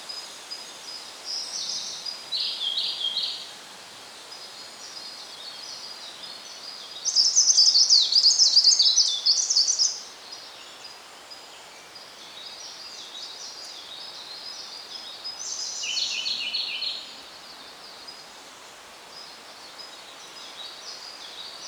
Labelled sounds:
Two-barred Warbler (Phylloscopus plumbeitarsus)
- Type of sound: song